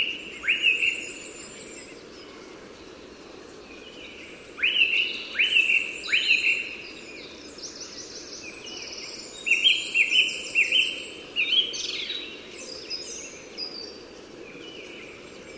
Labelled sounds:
Song Thrush (Turdus philomelos)
- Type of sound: song